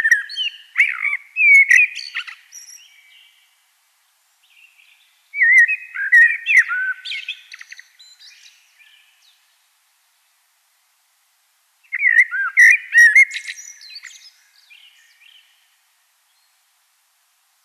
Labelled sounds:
Common Blackbird (Turdus merula)
- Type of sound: song